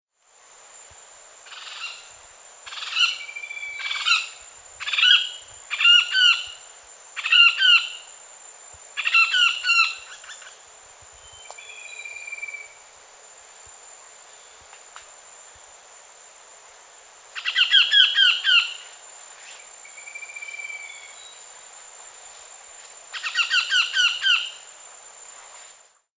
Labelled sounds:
Yellow-tufted Woodpecker (Melanerpes cruentatus)